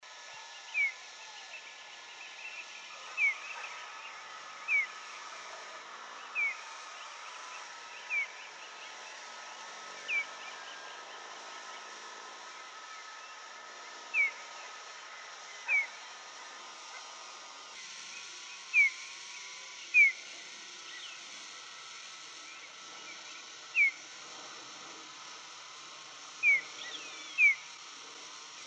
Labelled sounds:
White-tailed Kite (Elanus leucurus)
- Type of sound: call
- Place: Guacuri, Itupeva, São Paulo, Brazil
- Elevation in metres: 800
- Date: 2017-10-18 18:20
- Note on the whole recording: DCB 738-11, calls from the couple during mating displays, perched and in flight; calls at 0:47, 0:56, 2:16, 2:27 and 2:58 s on "butterfly flight" display